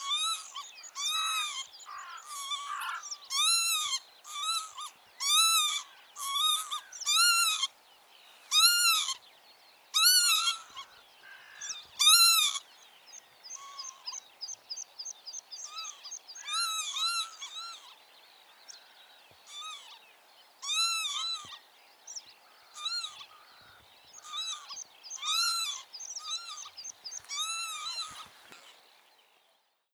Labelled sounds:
Northern Lapwing (Vanellus vanellus)
- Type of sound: alarm call